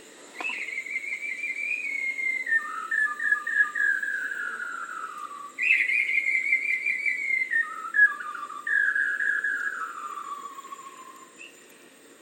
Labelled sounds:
White-browed Shama (Copsychus luzoniensis)
- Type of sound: song
- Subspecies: luzoniensis
- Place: Morong (near Subic Bay Freeport Zone), Bataan, Central Luzon, Philippines
- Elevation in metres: 120
- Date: 2017-06-07 15:30